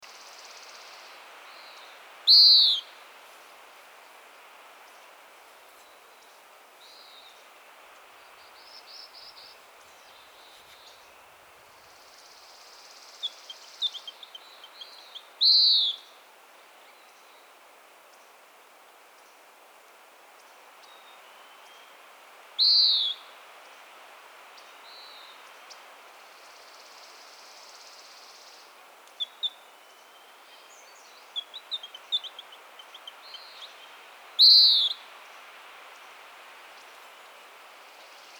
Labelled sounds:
Western Wood Pewee (Contopus sordidulus)
- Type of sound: call
- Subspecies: veliei
- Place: Mt Pinos, Ventura County, California, United States
- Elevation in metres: 2700
- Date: 2015-05-06 06:25